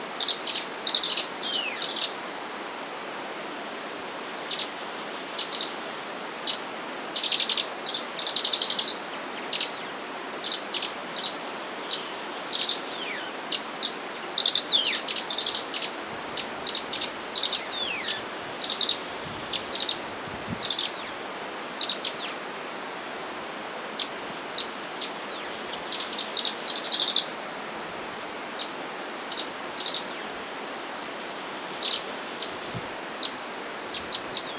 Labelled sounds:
Spot-winged Antbird (Myrmelastes leucostigma)